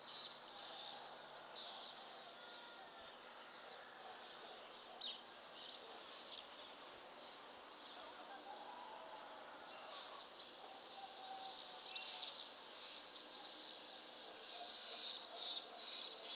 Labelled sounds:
Pallid Swift (Apus pallidus)
- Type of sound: khz